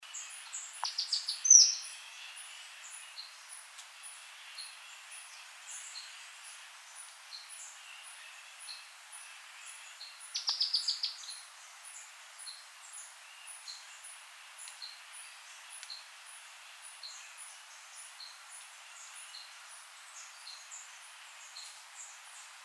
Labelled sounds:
Olive Tufted Flycatcher (Mitrephanes olivaceus)
- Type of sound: song?
- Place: ACP Abra Patricia-Alto Nieva, San Martín, Peru
- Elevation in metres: 2100
- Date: 2008-05-18 09:31